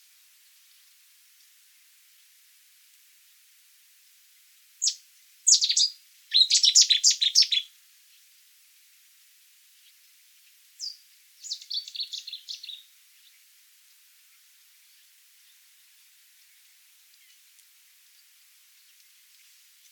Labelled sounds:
Cetti's Warbler (Cettia cetti)
- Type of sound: song